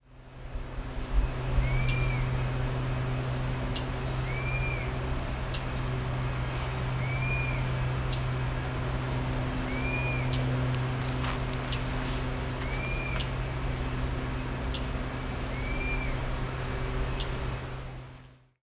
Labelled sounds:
Orange-billed Sparrow (Arremon aurantiirostris)
- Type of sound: call
- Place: Arena Observatory Lodge, San Ramón, Alajuela Province, Costa Rica
- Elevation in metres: 750
- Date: 2021-11-20 14:48
- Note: Birds calling from near the edge of secondary growth forest with an open grassy field